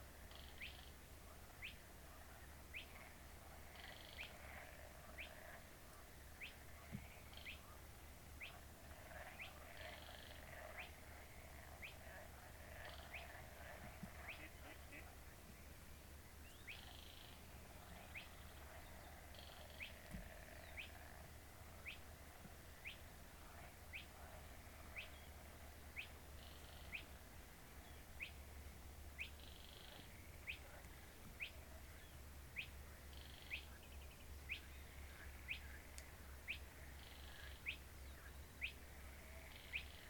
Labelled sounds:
Spotted Crake (Porzana porzana)
- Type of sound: song